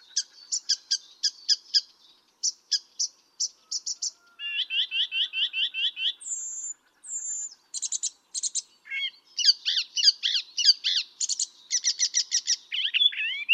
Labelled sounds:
Icterine Warbler (Hippolais icterina)
- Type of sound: song